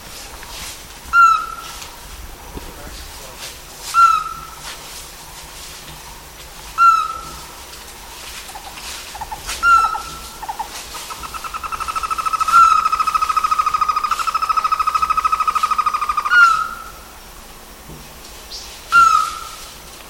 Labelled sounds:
Red-vented Barbet (Psilopogon lagrandieri)
- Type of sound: call, song
- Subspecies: lagrandieri
- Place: Nam Kading, Laos
- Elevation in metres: 500
- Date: 2015-02-03 15:30